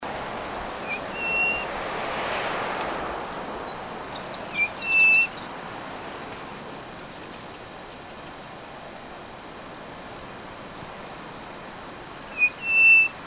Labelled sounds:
Red-shouldered Vanga (Calicalicus rufocarpalis)
- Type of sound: song
- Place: La Table National Park, Tulear, Madagascar
- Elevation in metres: 10
- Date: 2013-12-26 07:30